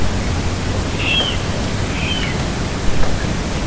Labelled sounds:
Water Rail (Rallus aquaticus)
- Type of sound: nocturnal flight call
- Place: Amersfoort, Amersfoort, Utrecht, Netherlands
- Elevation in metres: 10
- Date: 2022-05-20 00:35